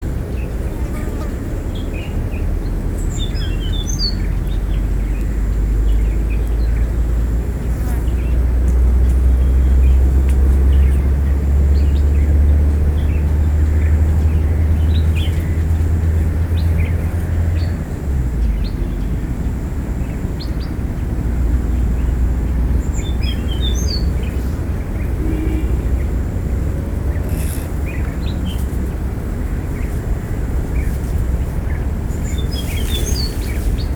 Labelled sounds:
Tickell's Blue Flycatcher (Cyornis tickelliae)
- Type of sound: song
- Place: Bardez (near Calangute), North Goa, Goa, India
- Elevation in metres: 10
- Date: 2013-12-18 08:00